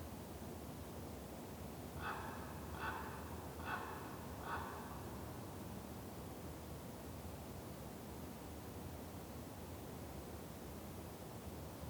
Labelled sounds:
Northern Raven (Corvus corax)
- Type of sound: call